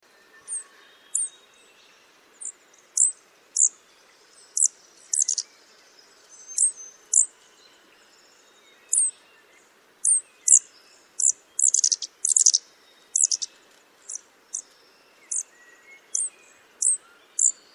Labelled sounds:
Superb Fairywren (Malurus cyaneus)
- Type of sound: Call and alarm call
- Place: Mountain Valley, Winterbrook Falls Forest Reserve, Tas, Australia
- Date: 2012-01-06 18:57
- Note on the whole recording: Calls from juvenil and alarm call from female